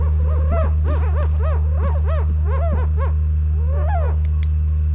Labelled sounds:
White-browed Owl (Athene superciliaris)
- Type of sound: call, song
- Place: Berenty Private Reserve, spiny forest, Madagascar
- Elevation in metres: 120
- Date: 2017-11-24 21:00